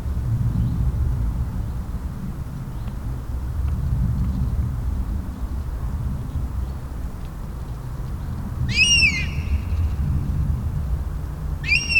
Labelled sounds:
European Honey Buzzard (Pernis apivorus)
- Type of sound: call